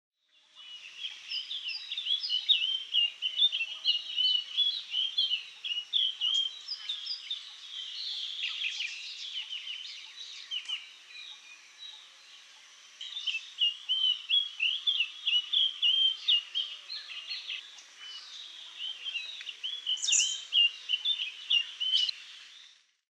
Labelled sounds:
Nilgiri Flycatcher (Eumyias albicaudatus)
- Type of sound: song
- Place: Deshadan Mountain Resort, Munnar, Idukki County, Kerala, India
- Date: 2017-04-14 16:00